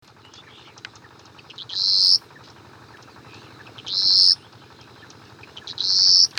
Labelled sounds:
Baikal Bush Warbler (Locustella davidi)
- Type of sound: song
- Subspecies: davidi
- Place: Shamushang, Imphal West, Manipur, India
- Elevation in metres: 750
- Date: 2021-02-20 08:04